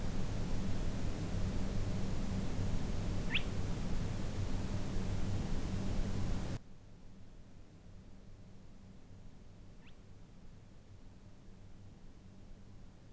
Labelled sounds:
Spotted Crake (Porzana porzana)
- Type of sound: call, flight call, nocturnal flight call
- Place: Stiens, Leeuwarden, Friesland, Netherlands
- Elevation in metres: 0
- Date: 2022-04-13 01:06
- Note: Zoom H5 recording, first halve noise reduction and amplification, second halve unedited, twice the same recording